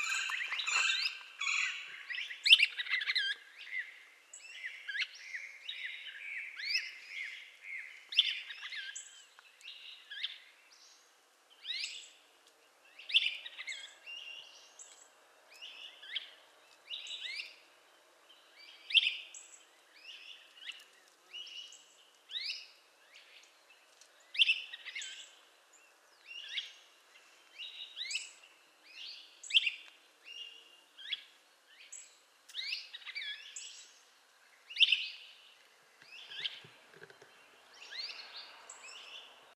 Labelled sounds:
Nutting's Flycatcher (Myiarchus nuttingi)
- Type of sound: dawn song